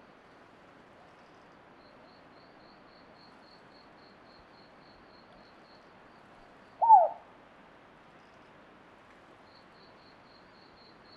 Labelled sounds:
Collared Scops Owl (Otus lettia)
- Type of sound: song